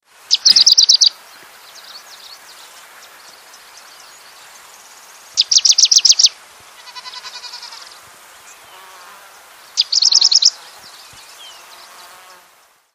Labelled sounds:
Tickell's Leaf Warbler (Phylloscopus affinis)
- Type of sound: song
- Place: Beishan National Forest Park, Haidong, Qinghai, China
- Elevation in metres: 3200
- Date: 2013-06-16 09:00